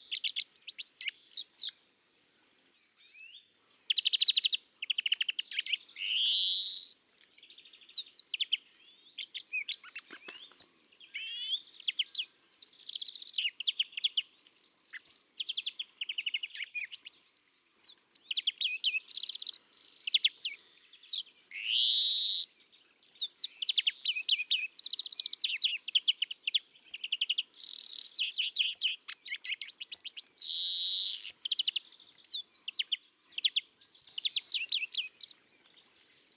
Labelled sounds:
European Greenfinch (Chloris chloris)
- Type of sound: song